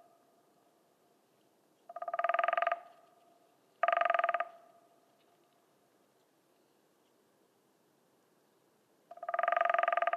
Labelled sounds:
Arizona Woodpecker (Leuconotopicus arizonae)
- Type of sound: drumming